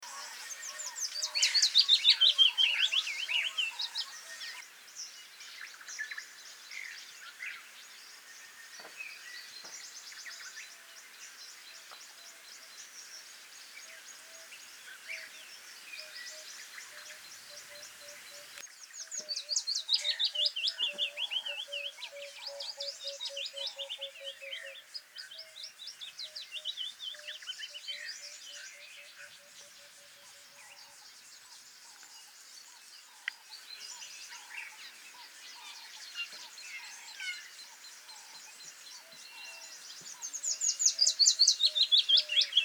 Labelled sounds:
Willow Warbler (Phylloscopus trochilus)
- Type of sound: song
- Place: Mkhuze Game Reserve, Kwazulu-Natal, South Africa
- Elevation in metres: 120
- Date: 2019-11-07 09:09